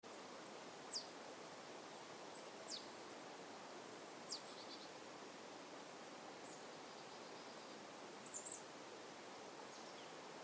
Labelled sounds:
Marsh Tit (Poecile palustris)
- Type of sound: alarm call, call
- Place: Bobingen / Schwettinger -in Bayern, Germany
- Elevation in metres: 516
- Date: 2018-11-10